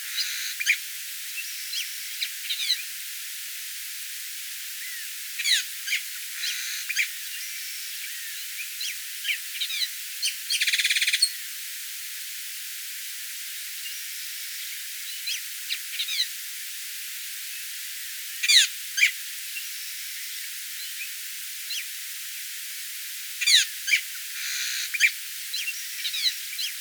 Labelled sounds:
Austral Blackbird (Curaeus curaeus)
- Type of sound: song